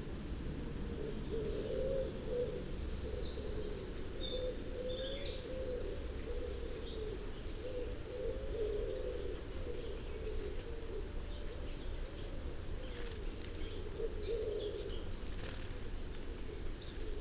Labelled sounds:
Spotted Flycatcher (Muscicapa striata)
- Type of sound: call